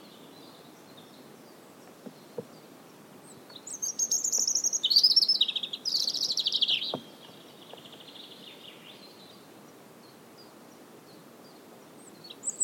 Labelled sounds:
European Robin (Erithacus rubecula)
- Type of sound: song